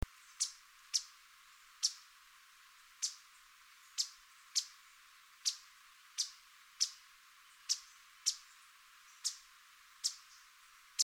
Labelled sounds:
Buff-throated Warbling Finch (Microspingus lateralis)
- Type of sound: call
- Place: São José dos Campos-São Paulo, Brazil
- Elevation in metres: 1500
- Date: 2011-06-20 08:30